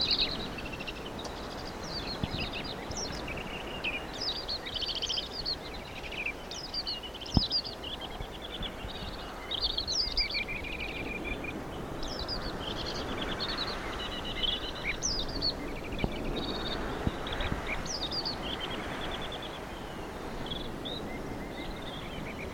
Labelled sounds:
Melodious Lark (Mirafra cheniana)